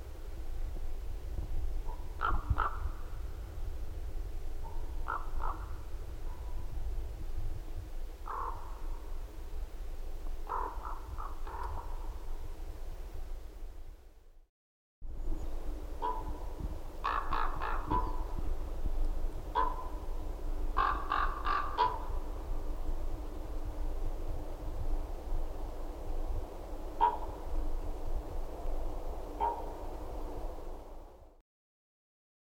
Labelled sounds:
Northern Raven (Corvus corax)
- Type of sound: flight call